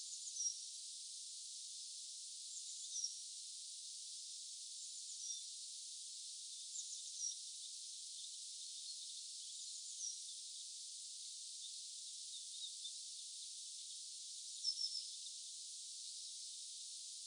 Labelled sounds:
Eurasian Blue Tit (Cyanistes caeruleus)